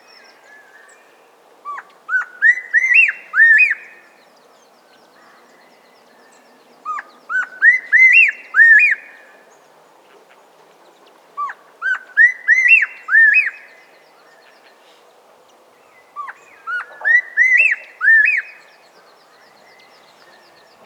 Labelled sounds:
Spotted Laughingthrush (Ianthocincla ocellata)
- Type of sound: song